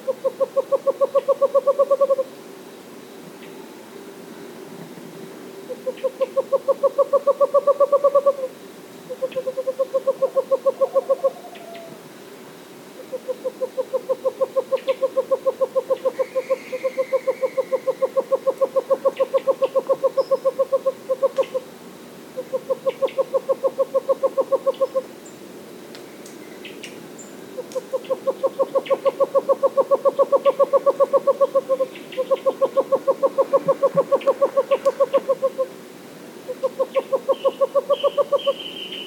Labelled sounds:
Western Screech Owl (Megascops kennicottii)